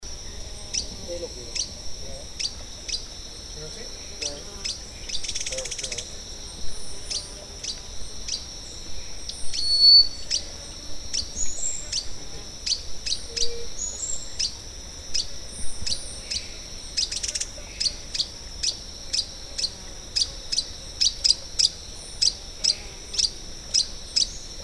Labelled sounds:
Rufous-headed Tailorbird (Phyllergates heterolaemus)
- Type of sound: call, song
- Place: Mount Kitanglad, Mindanao, Philippines
- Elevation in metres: 2500
- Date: 2001-02-13 10:03